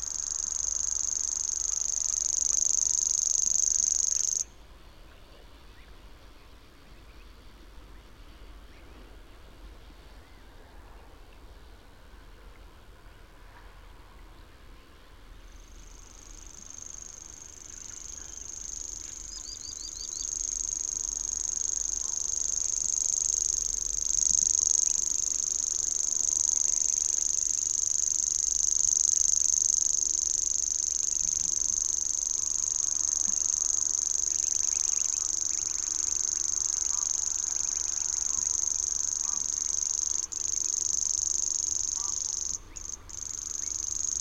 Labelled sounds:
Common Grasshopper Warbler (Locustella naevia)
- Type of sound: song